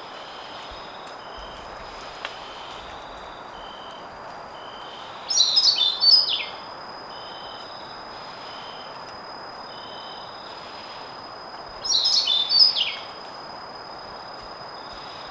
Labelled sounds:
Black-headed Nightingale-Thrush (Catharus mexicanus)
- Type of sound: song